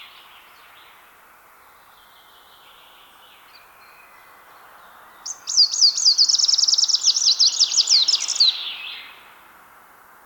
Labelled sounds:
Greenish Warbler (Phylloscopus trochiloides)
- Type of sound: song